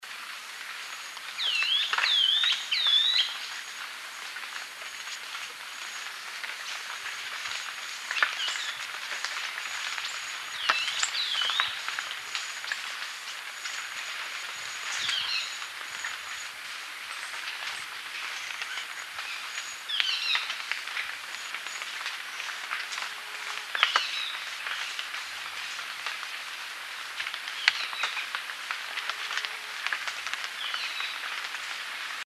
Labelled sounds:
Band-tailed Antwren (Myrmotherula urosticta)
- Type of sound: call, song
- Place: Ribeirão Ronca Água, Estação Veracel, Santa Cruz Cabrália, Bahia, Brazil
- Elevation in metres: 85
- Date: 2004-02-09 9:30
- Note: DCB 469-2